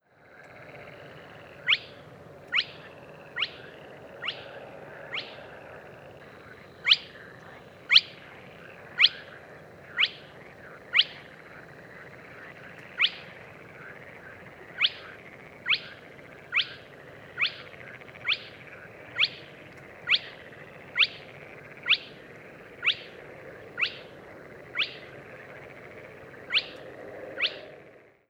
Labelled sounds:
Spotted Crake (Porzana porzana)
- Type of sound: song
- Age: adult
- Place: Arrondissement du Havre (near Sandouville), Seine-Maritime, Normandie, France
- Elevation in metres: 0
- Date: 2021-06-25 02:30
- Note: Dodotronic parabolic stereo mic + Tascam DR05X background : - Edible frogs (pelophylax kl. esculentus) - Savi's warbler (Locustella luscinioïdes) - song - motorway (Enginus perturbator !)